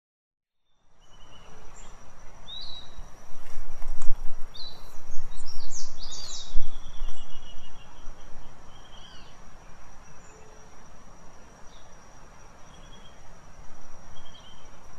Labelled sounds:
White-bellied Antbird (Myrmeciza longipes)
- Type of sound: song
- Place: Quebrada la Honda, zona 1, Ibagué, Tolima, Colombia
- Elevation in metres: 850
- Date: 2017-07-21 08:04